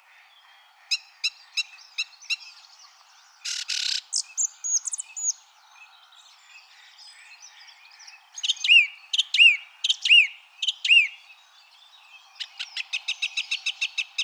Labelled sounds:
Song Thrush (Turdus philomelos)
- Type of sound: song
- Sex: male
- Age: adult
- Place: Parking - National Nature Reserve Beauguillot (near Sainte-Marie-du-Mont), Manche, Normandy, France
- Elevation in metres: 0
- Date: 2024-03-06 09:00